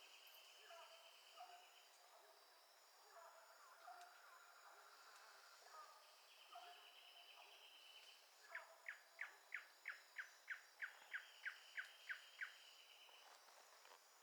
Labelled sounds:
Southern White-fringed Antwren (Formicivora grisea)
- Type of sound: song